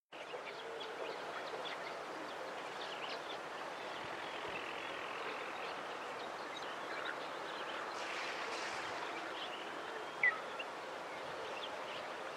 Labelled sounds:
Maccoa Duck (Oxyura maccoa)
- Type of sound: call, display call
- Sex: male
- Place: Grahamstown, Western District, Eastern Cape, South Africa
- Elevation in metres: 550
- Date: 2018-09-15 07:30